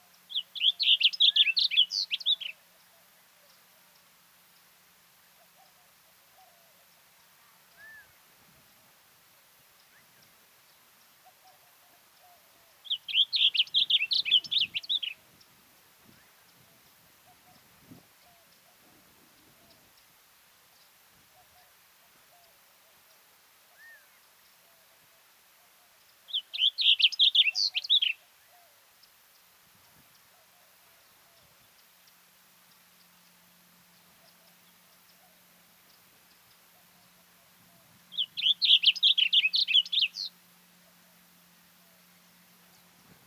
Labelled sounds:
Blue Grosbeak (Passerina caerulea)
- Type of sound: song